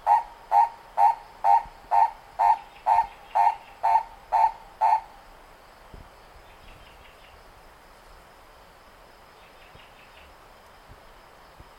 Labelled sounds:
Purple-crested Turaco (Gallirex porphyreolophus)
- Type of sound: call